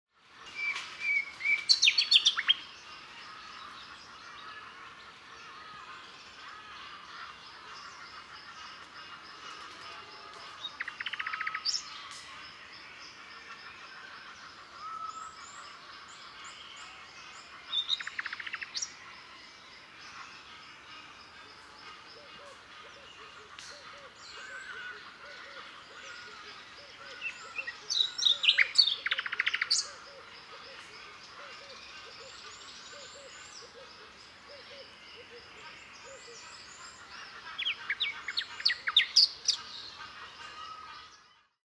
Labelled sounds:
Common Nightingale (Luscinia megarhynchos)
- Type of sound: song
- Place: Lake Awassa, Ethiopia
- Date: 2015-12-18 7:00